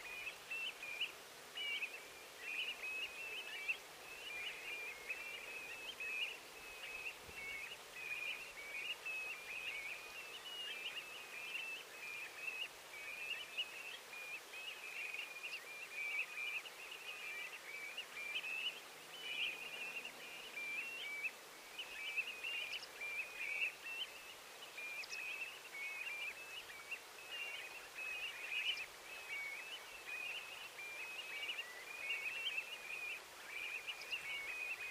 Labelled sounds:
Common Ringed Plover (Charadrius hiaticula)